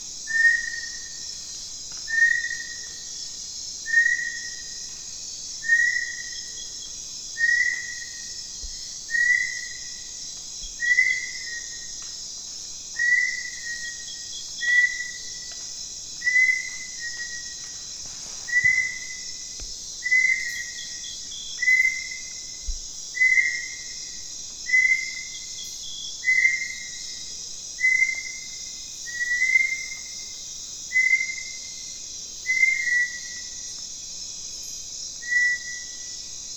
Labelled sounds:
Bartlett's Tinamou (Crypturellus bartletti)
- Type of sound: song